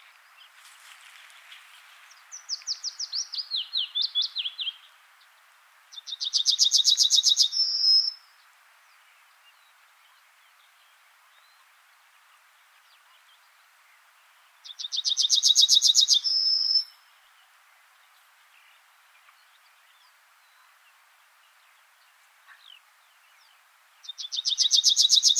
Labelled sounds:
Yellowhammer (Emberiza citrinella)
- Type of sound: song